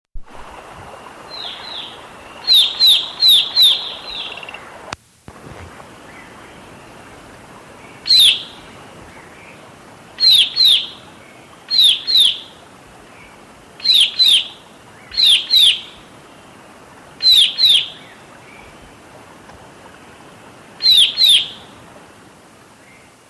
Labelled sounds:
White-collared Jay (Cyanolyca viridicyanus)
- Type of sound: call
- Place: Manu Road below Pillahuata, Peru
- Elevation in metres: 2400
- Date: 2003-11-14